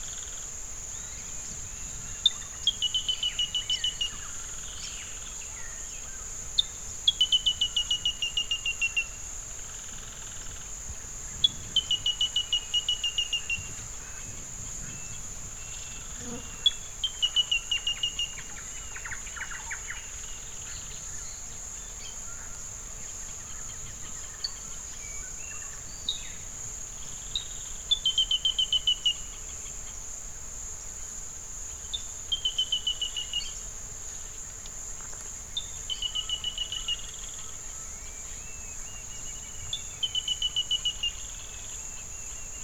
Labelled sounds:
Grey-breasted Crake (Laterallus exilis)
- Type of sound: call